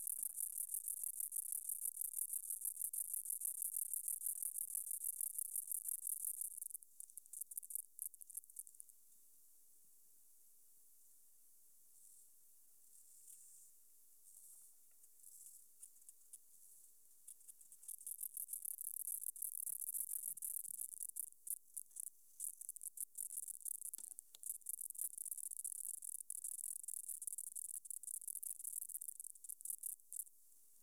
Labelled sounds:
Stripe-winged Grasshopper (Stenobothrus lineatus)